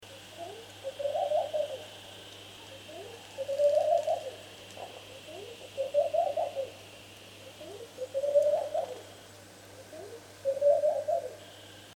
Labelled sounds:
Laughing Dove (Spilopelia senegalensis)
- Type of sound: song
- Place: Hoedspruit, South Africa
- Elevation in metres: 550
- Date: 2020-03-22 10:00